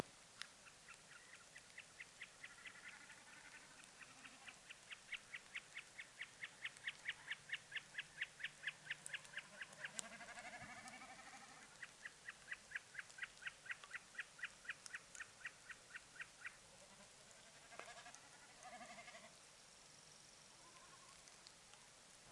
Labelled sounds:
Common Snipe (Gallinago gallinago)
- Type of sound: call, flight call, song, wing beats
- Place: Lawki Swamp, Biebrzanski NP, Gmina Trzcianne (near Stójka), moniecki, podlaskie, Poland
- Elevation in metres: 100
- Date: 2020-05-18 21:15